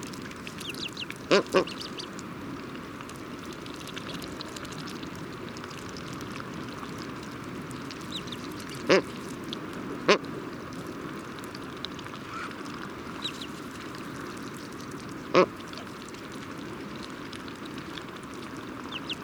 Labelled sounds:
Kelp Goose (Chloephaga hybrida)
- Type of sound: call